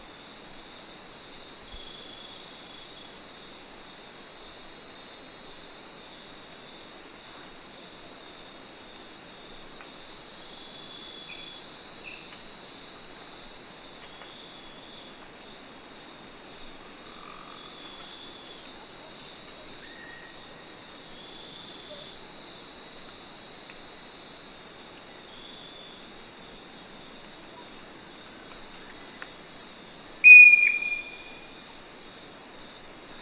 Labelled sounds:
Solomons Frogmouth (Rigidipenna inexpectata)
- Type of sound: call